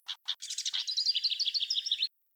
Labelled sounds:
House Wren (Troglodytes aedon)
- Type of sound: song
- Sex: female
- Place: Prairieville (near Delton), Barry County, Michigan, United States
- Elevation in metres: 300
- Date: 2012-05-08 11:00
- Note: Clipped and cleaned example of female house wren song. Background noise filtered out. Female was clearly visible and identified with using unique leg bands by recordist sitting quietly 15m away. Song was given ~3min after female playback stopped. Female sang prior to playback, during playback, and after playback. Female sang 3 different song types, but only sang this type after playback (see XC290447 for another song type). Male was also vocalizing in response to playback. Female was at least 4 years old. Recorded on the day of the female's 2nd egg. Weather sunny and around 65. Song type: "male-like song"